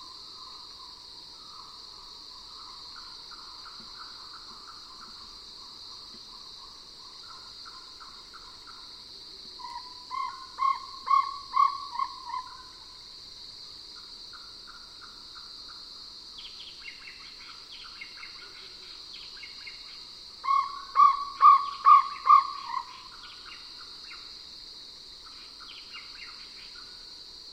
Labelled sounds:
Jungle Owlet (Glaucidium radiatum)
- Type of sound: call
- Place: Bondla Wildlife Sanctuary, North Goa, Goa, India
- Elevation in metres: 320
- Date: 2019-11-14 19:10